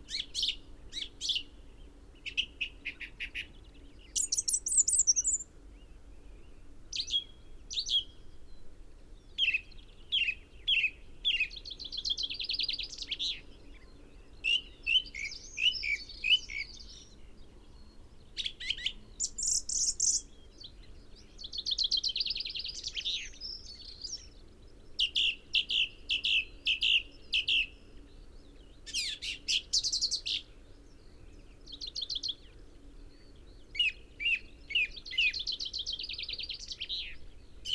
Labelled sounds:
Song Thrush (Turdus philomelos)
- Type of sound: song